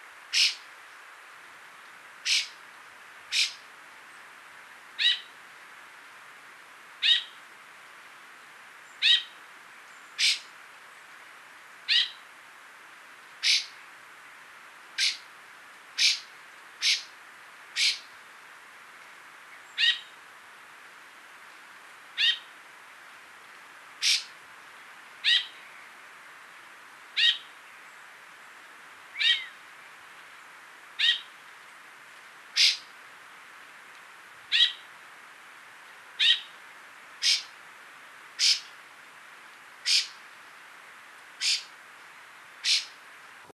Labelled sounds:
Austral Thrush (Turdus falcklandii)